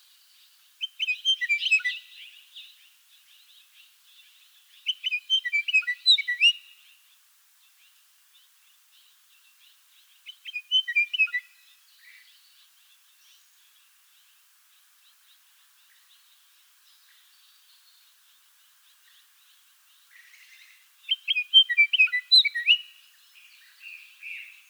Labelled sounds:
Scott's Oriole (Icterus parisorum)
- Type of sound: song